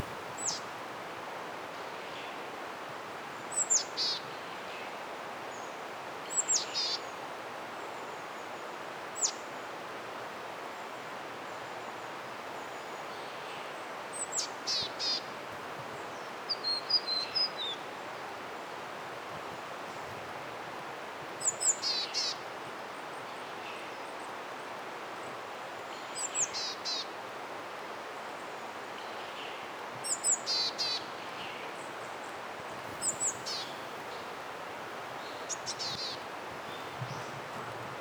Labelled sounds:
Willow Tit (Poecile montanus)
- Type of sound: call, song
- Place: Kibi taki Rest house (near Karuizawa), Kitasaku District, Nagano, Japan
- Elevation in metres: 1000
- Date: 2023-10-24 07:30